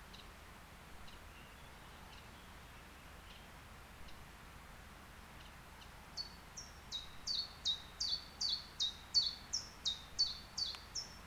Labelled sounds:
Common Chiffchaff (Phylloscopus collybita)